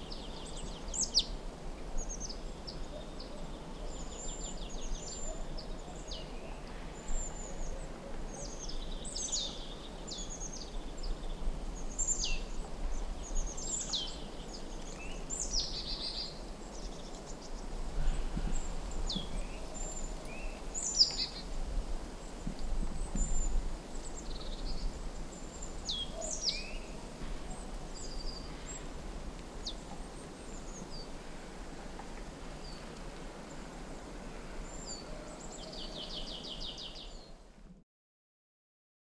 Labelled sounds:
Marsh Tit (Poecile palustris)